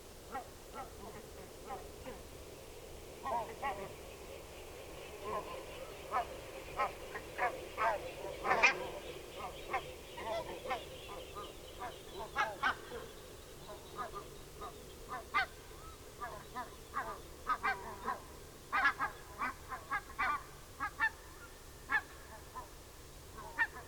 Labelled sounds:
Barnacle Goose (Branta leucopsis)